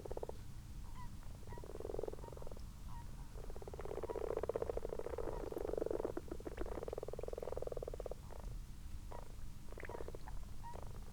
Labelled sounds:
Common Frog (Rana temporaria)
- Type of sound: advertisement call